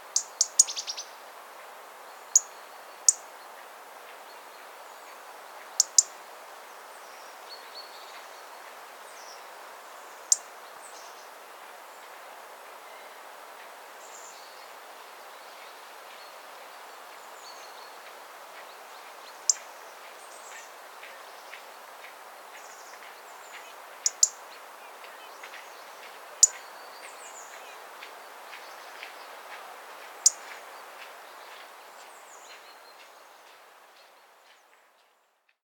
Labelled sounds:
European Robin (Erithacus rubecula)